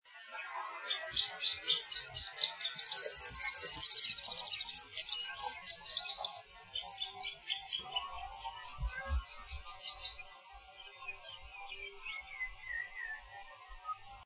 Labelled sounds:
Stripe-crowned Spinetail (Cranioleuca pyrrhophia)
- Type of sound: song
- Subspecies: striaticeps
- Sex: female, male
- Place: Provincial Potrero De Yala Park (near Villa Jardín de Reyes), Doctor Manuel Belgrano, Jujuy, Argentina
- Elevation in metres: 1700
- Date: 2005-01-29 10:00
- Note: Duet of one pair in a mixed flock